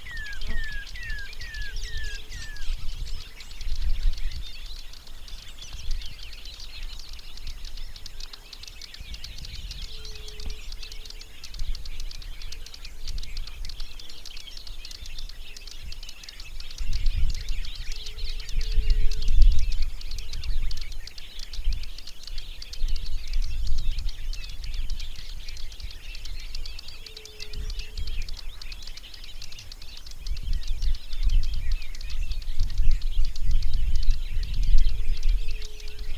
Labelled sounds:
Green Kingfisher (Chloroceryle americana)
- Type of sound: song